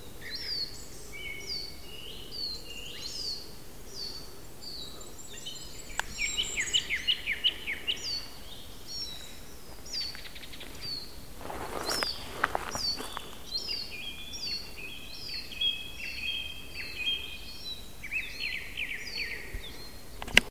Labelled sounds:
Eurasian Siskin (Spinus spinus)